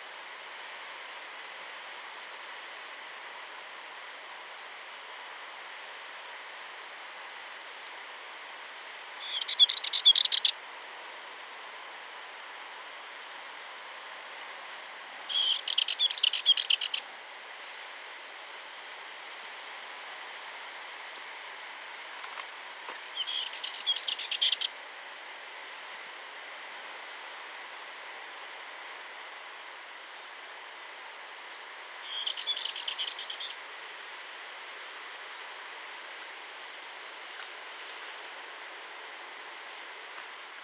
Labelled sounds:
Dartford Warbler (Curruca undata)
- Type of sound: song